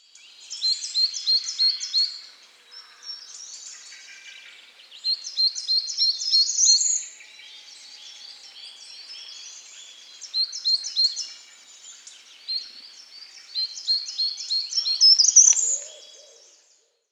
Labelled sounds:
Coal Tit (Periparus ater)
- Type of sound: song
- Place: Serranía de Ronda (near Parauta), Málaga, Andalucía, Spain
- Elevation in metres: 1200
- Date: 2016-03-20 08:00